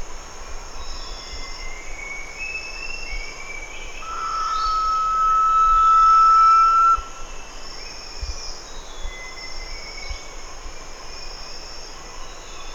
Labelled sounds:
Black-crowned Pitta (Erythropitta ussheri)
- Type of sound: song